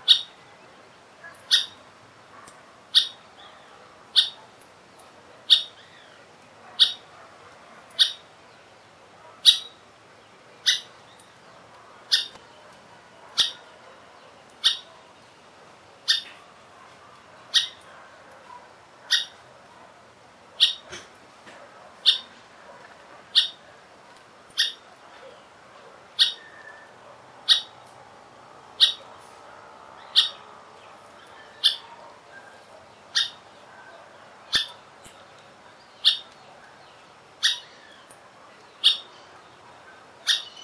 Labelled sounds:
Little Woodpecker (Veniliornis passerinus)
- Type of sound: call